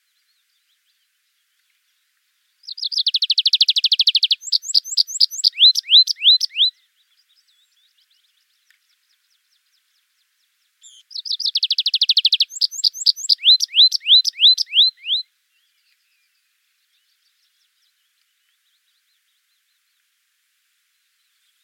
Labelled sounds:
Tree Pipit (Anthus trivialis)
- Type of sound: song